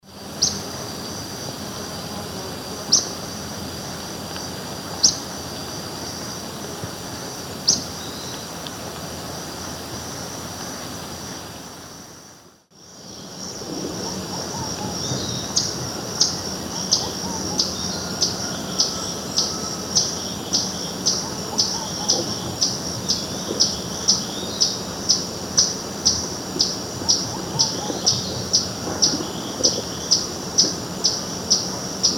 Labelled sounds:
Yellow-browed Tody-Flycatcher (Todirostrum chrysocrotaphum)
- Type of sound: call, song
- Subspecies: guttatum
- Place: Morona-Santiago: e-slope Cord. de Cutucú: Uuntsuants, Ecuador
- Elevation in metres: 560
- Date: 2002-02-02 16:50